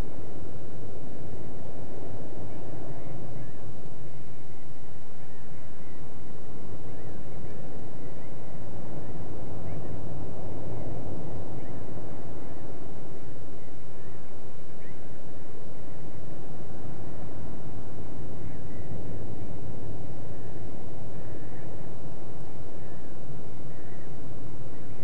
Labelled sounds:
Mediterranean Gull (Ichthyaetus melanocephalus)
- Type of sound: nocturnal flight call